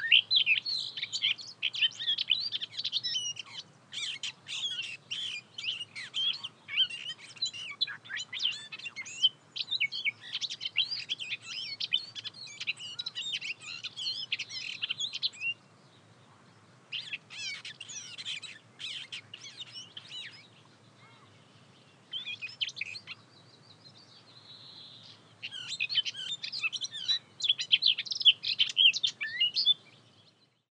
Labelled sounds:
Garden Warbler (Sylvia borin)
- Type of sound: song